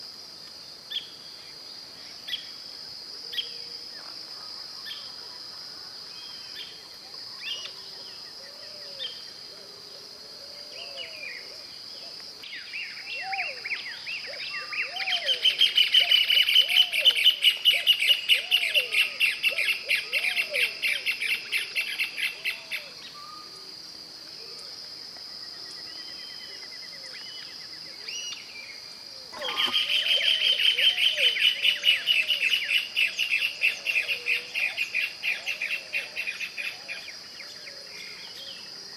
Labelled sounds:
Pale-legged Hornero (Furnarius leucopus)
- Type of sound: call, song
- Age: adult
- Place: Condomínio Mansões do Araguaia - Nova Crixás, Goiás, Brazil
- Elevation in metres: 240
- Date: 2023-10-14 6:14
- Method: in the hand